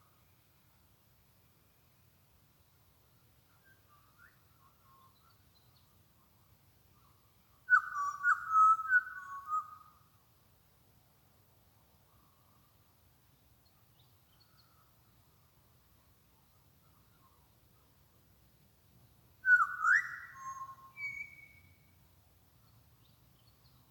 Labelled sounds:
Pied Butcherbird (Cracticus nigrogularis)
- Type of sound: call